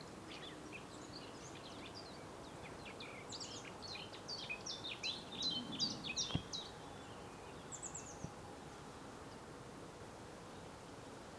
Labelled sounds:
Common Chiffchaff (Phylloscopus collybita)
- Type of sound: song